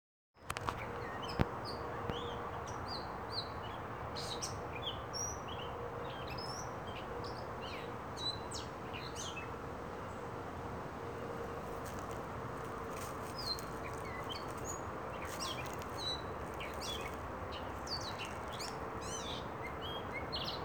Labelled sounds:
Grey Catbird (Dumetella carolinensis)
- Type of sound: song
- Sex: male
- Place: Edith L. Moore Nature Sanctuary, Houston, TX, United States
- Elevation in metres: 20
- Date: 2017-05-17 12:00
- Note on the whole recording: This Gray Catbird was singing from a conspicuous, visible perch in understory vegetation approximately 8 to 10 feet high. I had a very clear view of him as he sang, and he didn't seem bothered by my relatively close proximity